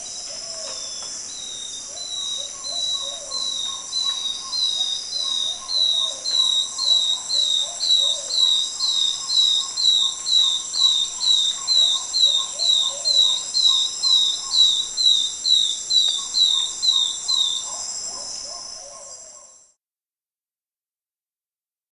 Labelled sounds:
Rufous-bellied Antwren (Isleria guttata)
- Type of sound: song